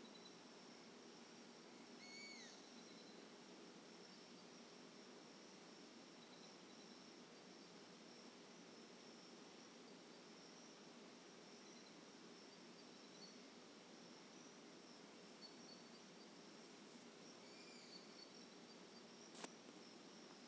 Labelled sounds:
Striped Owl (Asio clamator)
- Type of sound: song